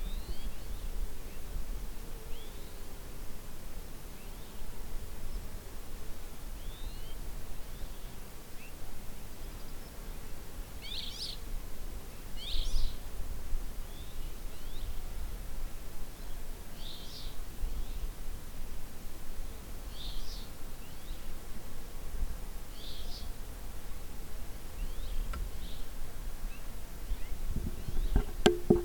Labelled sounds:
Rock Sparrow (Petronia petronia)
- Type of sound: call